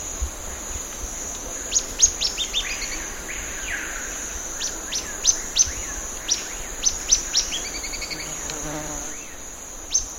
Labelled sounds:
Plain Xenops (Xenops minutus)
- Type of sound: song
- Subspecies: genibarbis
- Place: Bagre, State of Pará, Brazil
- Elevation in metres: 20
- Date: 2015-06-24 17:00
- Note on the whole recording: in a white-sand forest (campinarana)